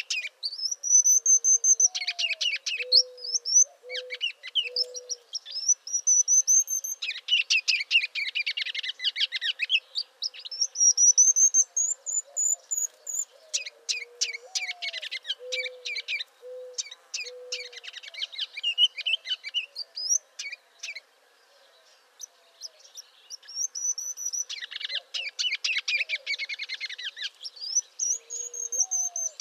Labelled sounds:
Ruby-crowned Kinglet (Corthylio calendula)